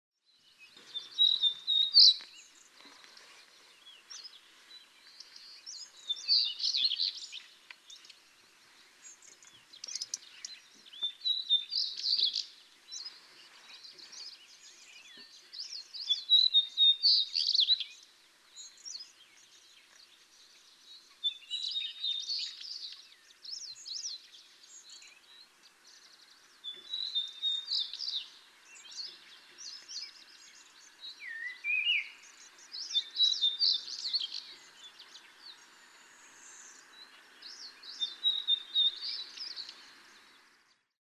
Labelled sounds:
White-bellied Redstart (Luscinia phaenicuroides)
- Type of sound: song
- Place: Beishan National Forest Park, Qinghai, China
- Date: 2019-07-06 06:00